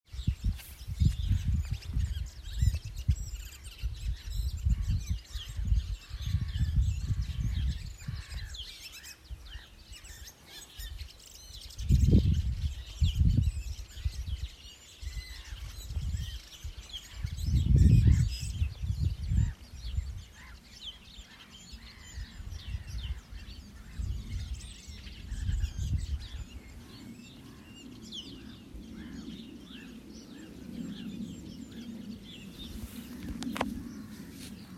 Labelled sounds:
Redwing (Turdus iliacus)
- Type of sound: song, subsong
- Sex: male
- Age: adult
- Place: Quendale, Shetland Islands, Scotland, United Kingdom
- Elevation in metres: 10
- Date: 2022-04-01 12:08
- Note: Song from two migrant Redwings in small patch of trees